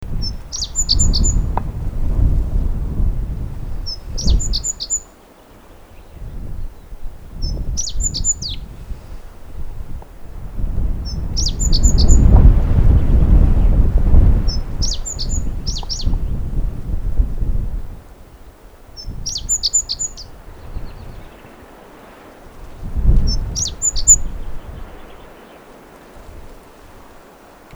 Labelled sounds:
Rock Bunting (Emberiza cia)
- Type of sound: Song
- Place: Paklenica, Croatia
- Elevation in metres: 700
- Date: 2011-04-14
- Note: Unfortunately a strong wind was blowing